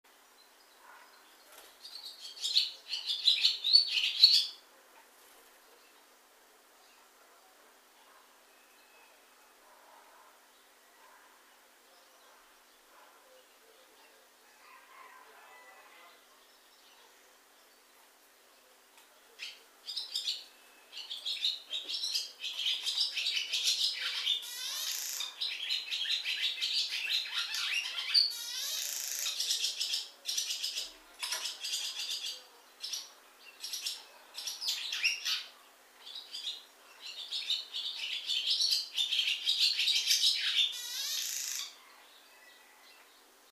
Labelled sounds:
Barn Swallow (Hirundo rustica)
- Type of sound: call, flight call, song
- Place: chiclana, cádiz, andalucía, Spain
- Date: 2017-02-27